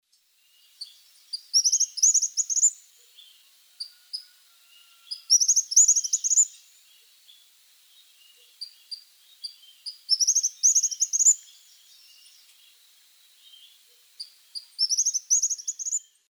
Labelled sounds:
Tropical Kingbird (Tyrannus melancholicus)
- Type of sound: dawn song
- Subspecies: melancholicus
- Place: Napo: 'Cabañas San Isidro', 1-2 km SW Cosanga, Ecuador
- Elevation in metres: 2050